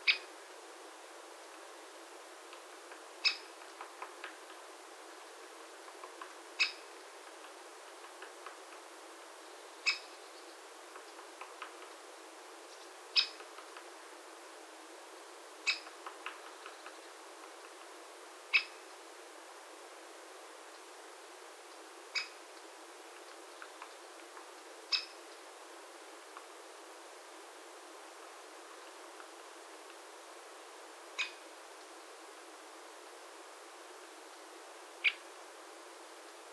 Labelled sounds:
Great Spotted Woodpecker (Dendrocopos major)